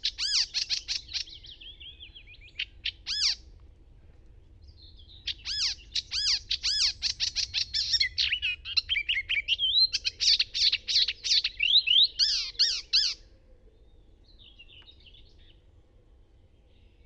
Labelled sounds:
Icterine Warbler (Hippolais icterina)